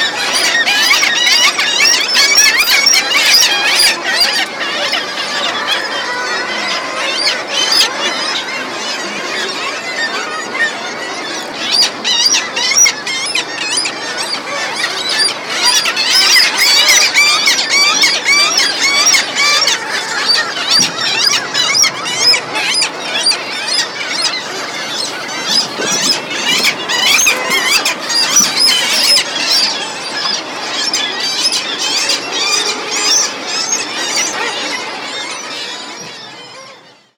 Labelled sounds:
Red-legged Kittiwake (Rissa brevirostris)
- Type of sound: song